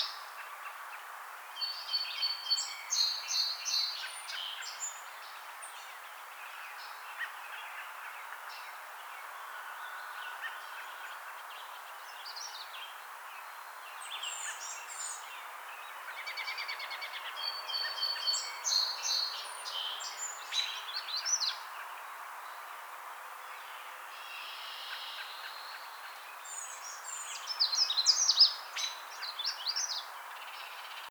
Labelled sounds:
Canada Warbler (Cardellina canadensis)
- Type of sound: song